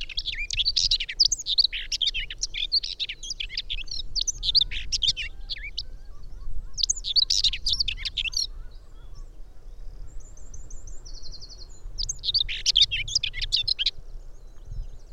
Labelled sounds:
Common Whitethroat (Curruca communis)